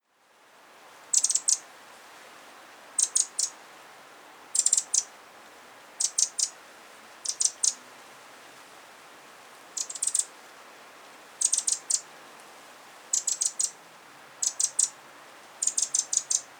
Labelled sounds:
Eurasian Wren (Troglodytes troglodytes)
- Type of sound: alarm call
- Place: La Ciotat, Bouches-du-Rhône, Provence-Alpes-Côte d'Azur, France
- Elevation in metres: 30
- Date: 2015-12-12 12:00
- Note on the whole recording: Response to short play-back of call. High-pass filter (2000Hz, -6dB)